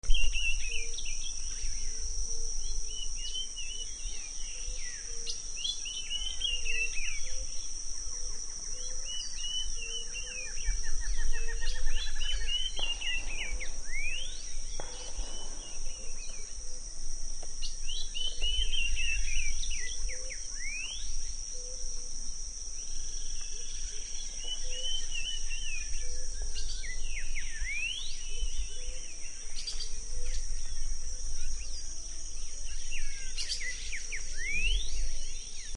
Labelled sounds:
Blue-black Grosbeak (Cyanoloxia cyanoides)
- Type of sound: call, song
- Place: 10 km SW Tuxtepec, Oaxaca, Mexico
- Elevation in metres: 70
- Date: 2007-06-01 08:15